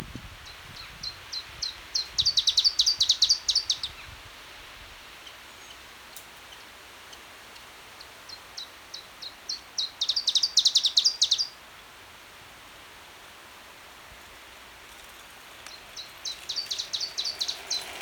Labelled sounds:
Iberian Chiffchaff (Phylloscopus ibericus)
- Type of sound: song
- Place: Haarlem, Haarlem, Noord-Holland, Netherlands
- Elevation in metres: 0
- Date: 2020-05-23 15:00
- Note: HPS 2k